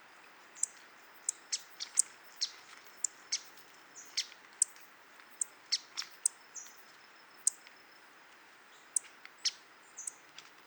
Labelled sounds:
Buff-throated Warbling Finch (Microspingus lateralis)
- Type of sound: call